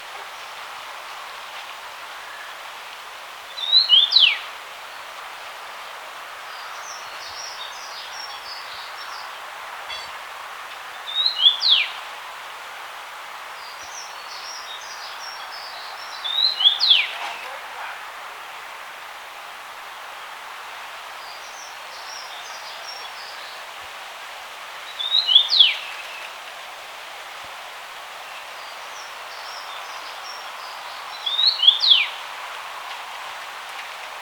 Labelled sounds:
Common Rosefinch (Carpodacus erythrinus)
- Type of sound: song
- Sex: male
- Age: adult
- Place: Dam, Wieringen, Noord-Holland, Netherlands
- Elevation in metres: 10
- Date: 2000-07-01